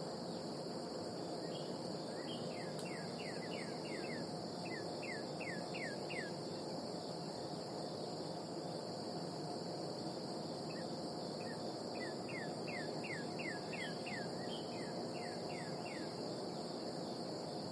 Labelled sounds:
Northern Cardinal (Cardinalis cardinalis)